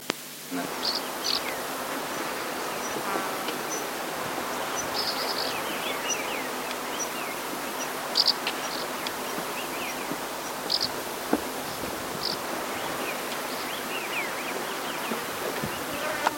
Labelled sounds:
Asian House Martin (Delichon dasypus)
- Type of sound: call
- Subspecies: cashmeriense
- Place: Xinjiang; near Lhasa, China
- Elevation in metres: 4100
- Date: 2005-06-24